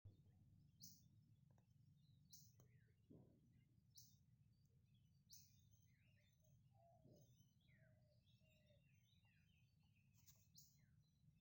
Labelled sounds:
Green-crowned Warbler (Phylloscopus burkii)
- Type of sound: call
- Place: Savar Upazila (near Savar Union), Dhaka District, Dhaka Division, Bangladesh
- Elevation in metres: 20
- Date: 2020-12-14 10:00